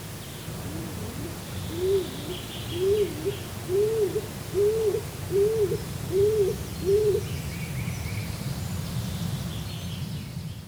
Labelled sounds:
Stock Dove (Columba oenas)
- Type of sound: song